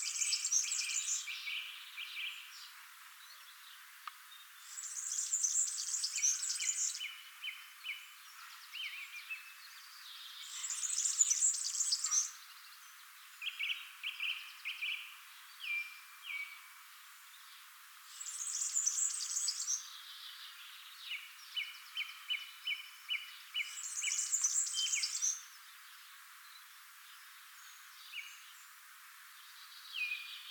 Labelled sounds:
European Serin (Serinus serinus)
- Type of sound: song